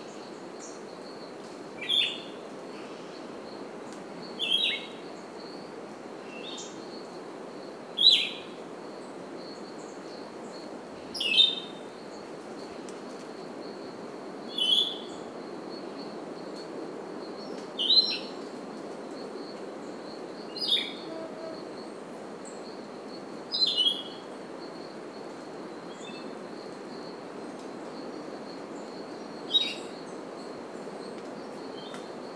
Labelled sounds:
Andean Solitaire (Myadestes ralloides)
- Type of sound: song